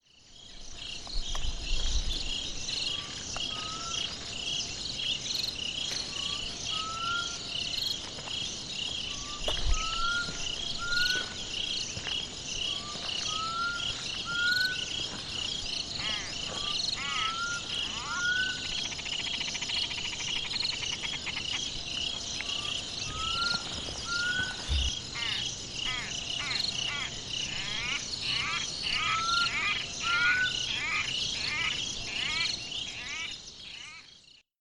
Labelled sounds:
Black Cuckoo (Cuculus clamosus)
- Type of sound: call, footsteps
- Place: Kolwezi, Katanga, Congo (Democratic Republic)
- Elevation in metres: 1300
- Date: 2017-12-02 08:30
- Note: Recording cut to remove some extraneous sounds. Miombo scrub habitat